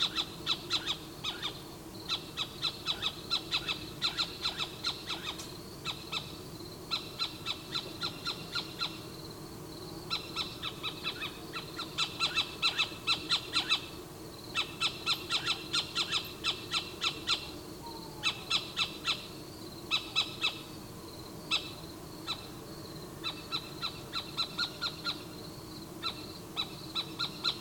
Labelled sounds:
Little Owl (Athene noctua)
- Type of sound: call